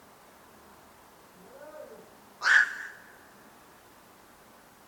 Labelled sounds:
Black-crowned Night Heron (Nycticorax nycticorax)
- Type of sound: call, flight call, nocturnal flight call
- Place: Bidasoaldea (near Hondarribia), Gipuzkoa, Euskadi, Spain
- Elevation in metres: 10
- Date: 2021-08-15 23:30